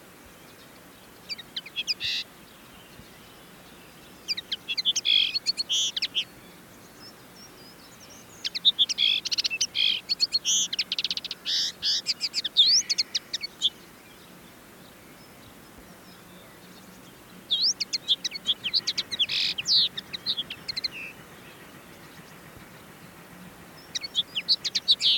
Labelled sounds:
Common Linnet (Linaria cannabina)
- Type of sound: song